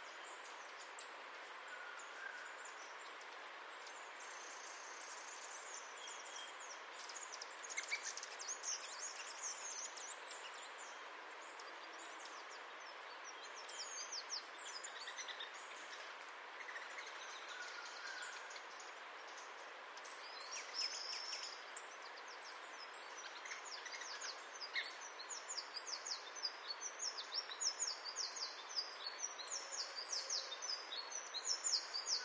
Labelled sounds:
Sulphur-bellied Tyrannulet (Mecocerculus minor)
- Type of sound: call